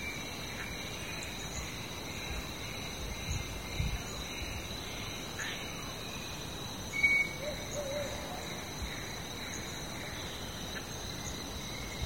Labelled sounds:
Southern Nightingale-Wren (Microcerculus marginatus)
- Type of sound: Two songs